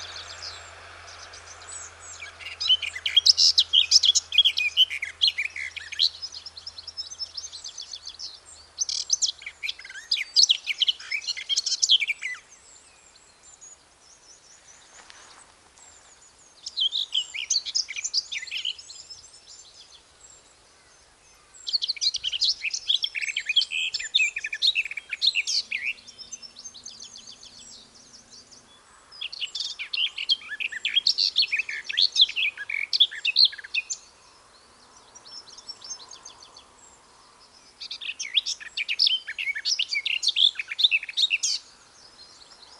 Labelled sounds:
Garden Warbler (Sylvia borin)
- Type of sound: song